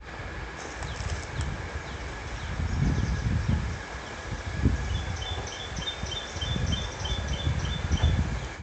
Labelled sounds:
Common Tailorbird (Orthotomus sutorius)
- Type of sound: call, song
- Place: Mumbai, Thane, Maharashtra, India
- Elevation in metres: 200
- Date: 2016-06-09 8:30